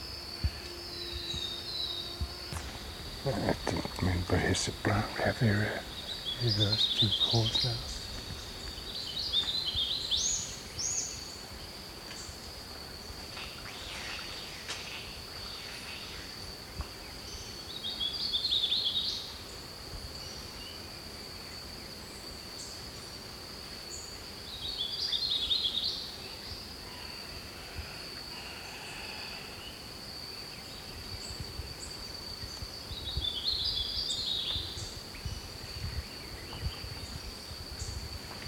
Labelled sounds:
Brown-capped Vireo (Vireo leucophrys)